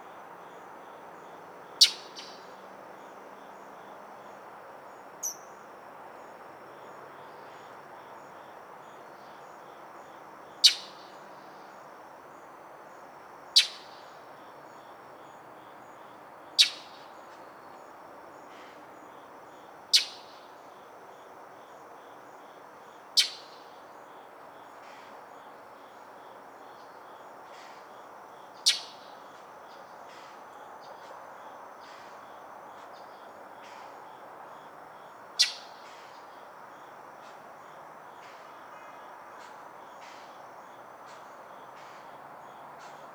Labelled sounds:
Northern Mockingbird (Mimus polyglottos)
- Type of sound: dawn song